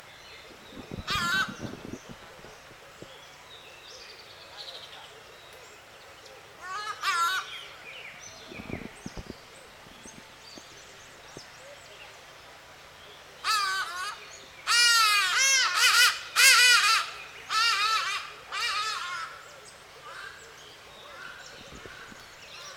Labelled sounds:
Hadada Ibis (Bostrychia hagedash)
- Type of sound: call, flight call
- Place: Africa United Group Hotel in Awassa, Ethiopia
- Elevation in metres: 1700
- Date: 2019-11-07 16:00
- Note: Recorded with my ZOOM H5 Handy Recorder. High Pass Filter applied with Audacity Africa United Group Hotel in Awassa. Sitting in top of a tree. Last 5 seconds is flight call when the bird takes off and disappears